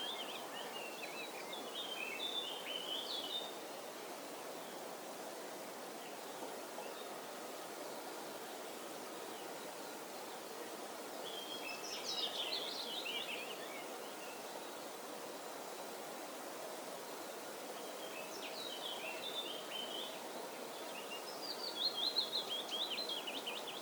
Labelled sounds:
Eurasian Blackcap (Sylvia atricapilla)